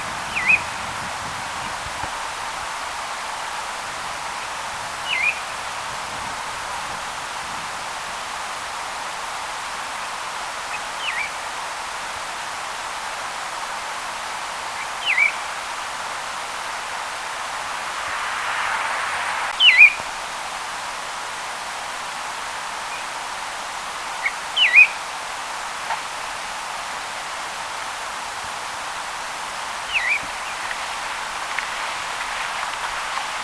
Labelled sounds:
Tenerife Blue Chaffinch (Fringilla teydea)
- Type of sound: call
- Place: La Caldera, Aguamansa (La Orotava), Tenerife, Canary Islands, Spain
- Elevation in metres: 1200
- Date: 2001-06-27